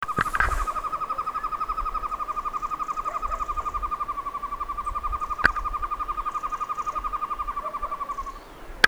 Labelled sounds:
Asian Barred Owlet (Glaucidium cuculoides)
- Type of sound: song
- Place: Naini Tal area, Uttarakhand, India
- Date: 2011-01-27
- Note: At edge of a settlement hence many background sounds